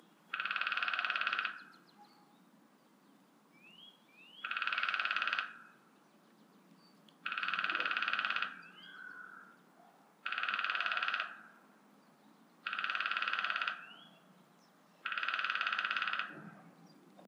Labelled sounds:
Lesser Spotted Woodpecker (Dryobates minor)
- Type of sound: drumming
- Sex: male
- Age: adult
- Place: Dahme-Spreewald (near Heidesee), Brandenburg, Germany
- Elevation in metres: 40
- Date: 2022-02-28 13:46